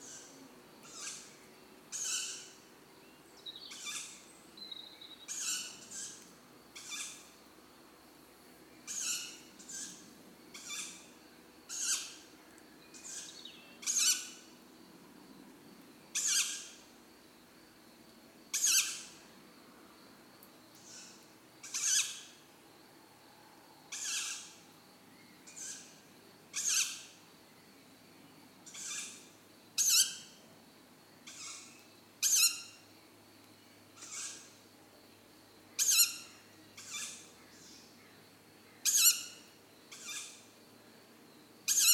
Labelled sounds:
Tawny Owl (Strix aluco)
- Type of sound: begging call